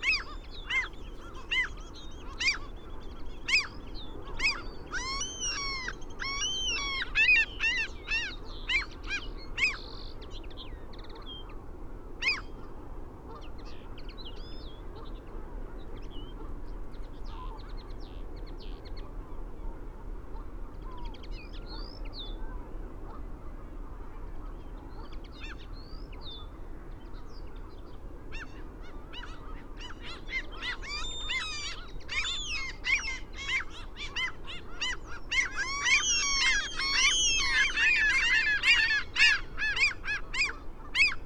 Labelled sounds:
Common Gull (Larus canus)